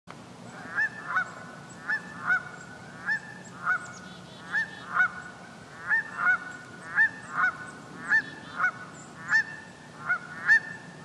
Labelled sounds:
Canada Goose (Branta canadensis)
- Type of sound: call
- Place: Oyster Bay (near Lattingtown), Nassau, New York, United States
- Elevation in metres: 10
- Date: 2014-12-27 16:00